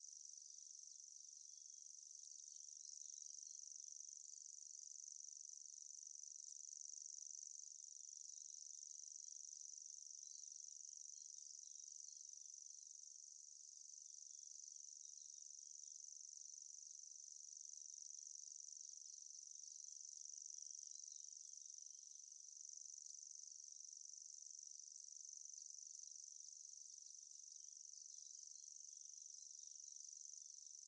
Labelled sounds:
Common Grasshopper Warbler (Locustella naevia)
- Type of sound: song
- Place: Stainach-Pürgg (near Trautenfels), Liezen, Steiermark, Austria
- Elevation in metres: 650
- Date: 2023-06-11 05:30